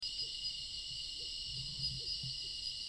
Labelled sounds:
Mottled Owl (Strix virgata)
- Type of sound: song
- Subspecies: centralis
- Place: Rancho Tierra Colorada, Mexico
- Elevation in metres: 800
- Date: 2021-11-10 18:00